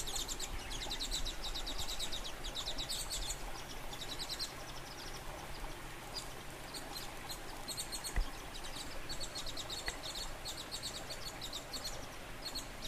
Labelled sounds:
African Silverbill (Euodice cantans)